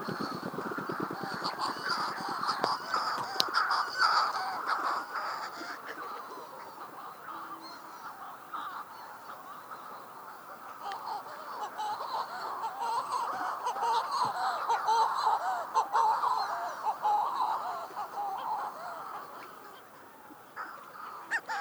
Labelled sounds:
Manx Shearwater (Puffinus puffinus)
- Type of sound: Night flight calling